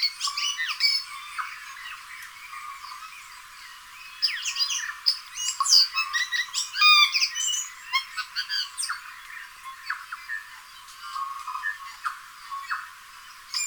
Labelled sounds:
Tui (Prosthemadera novaeseelandiae)
- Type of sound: song